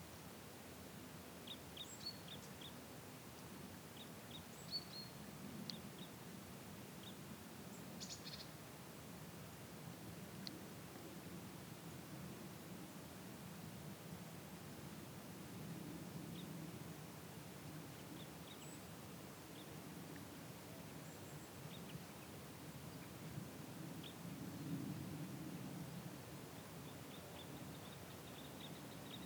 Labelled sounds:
Red Crossbill (Loxia curvirostra)